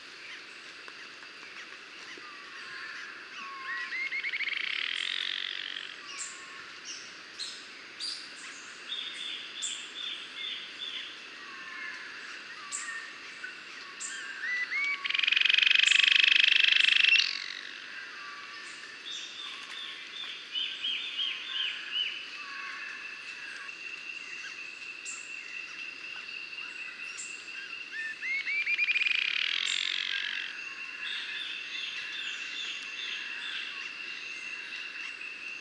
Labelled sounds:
Yellow-billed Jacamar (Galbula albirostris)